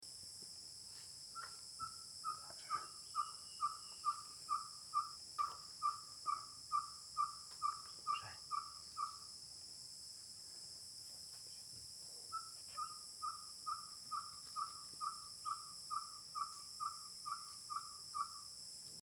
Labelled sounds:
Ferruginous Pygmy Owl (Glaucidium brasilianum)
- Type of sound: song
- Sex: male
- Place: Limoncocha, Shushufindi, Sucumbíos, Ecuador
- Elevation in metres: 260
- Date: 2021-10-17 10:30
- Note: recorded by Samsung Galxy A5(2017)- SM-A520F